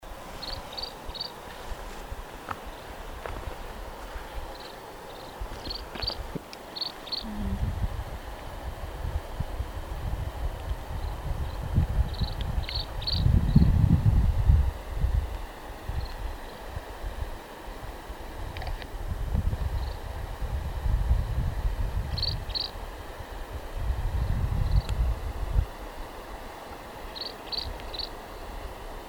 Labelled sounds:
Streak-throated Canastero (Asthenes humilis)
- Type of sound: song
- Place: Abra Malaga (polilepys forest), Peru
- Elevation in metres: 3500
- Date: 2011-11-13 08:00